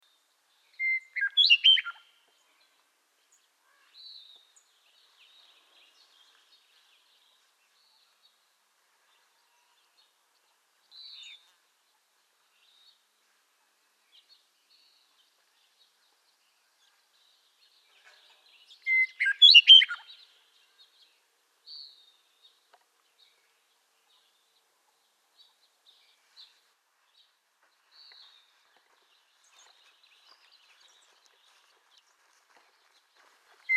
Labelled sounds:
Western Meadowlark (Sturnella neglecta)
- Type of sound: song
- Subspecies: neglecta
- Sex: male
- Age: adult
- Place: Presa Peñitas, near Madera, Chihuahua, Mexico
- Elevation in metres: 2100
- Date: 2021-08-12 11:02
- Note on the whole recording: singing from an exposed perch on top of a 12 m juniper